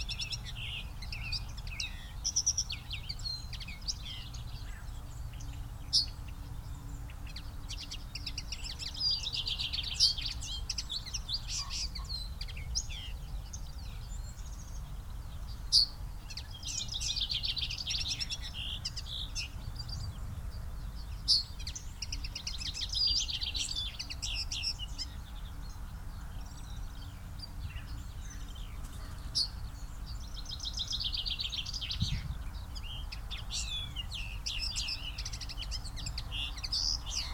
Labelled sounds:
Yellowhammer (Emberiza citrinella)
- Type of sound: call